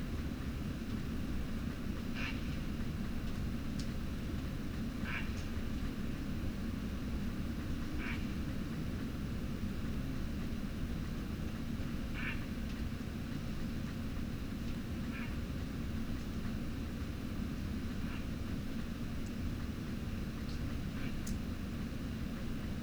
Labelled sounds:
Purple Heron (Ardea purpurea)
- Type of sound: nocturnal flight call